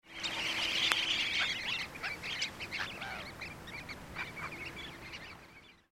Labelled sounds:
Sanderling (Calidris alba)
- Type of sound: call, flight call
- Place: Praia de Mañóns, Boiro, Galicia, Spain
- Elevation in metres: 0
- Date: 2021-10-23 12:30
- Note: A flock take flight. HPF 600